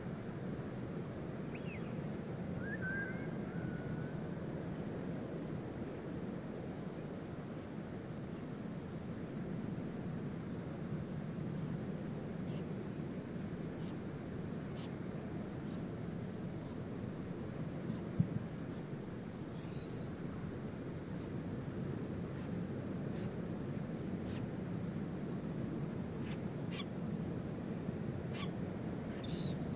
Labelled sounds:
Redwing (Turdus iliacus)
- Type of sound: nocturnal flight call